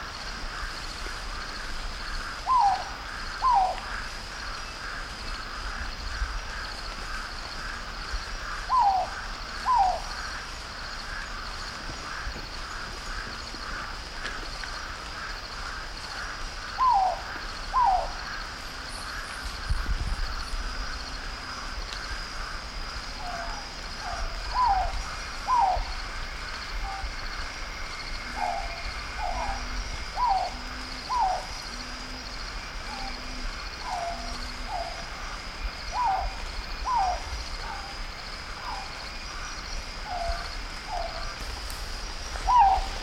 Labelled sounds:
Papuan Boobook (Ninox theomacha)
- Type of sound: song